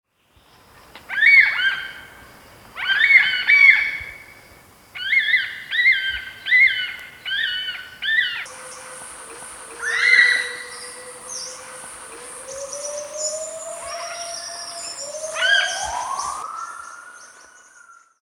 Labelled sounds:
Tickell's Brown Hornbill (Anorrhinus tickelli)
- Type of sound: call
- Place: Kaeng Krachan, Thailand
- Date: 1998-02-12